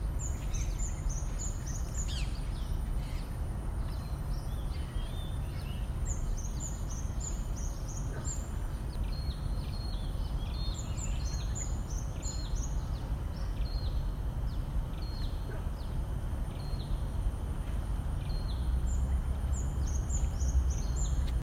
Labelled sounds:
Crimson Sunbird (Aethopyga siparaja)
- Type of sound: call
- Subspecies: siparaja
- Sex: male
- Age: adult
- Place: Singapore Botanic Gardens, Singapore
- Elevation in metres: 20
- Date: 2022-04-03 07:30